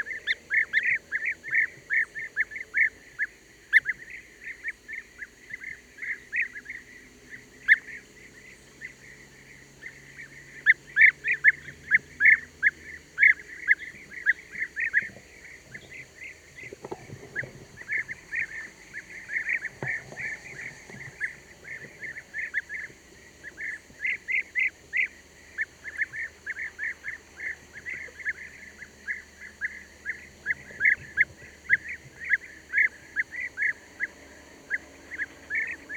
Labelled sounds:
European Bee-eater (Merops apiaster)
- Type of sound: flight call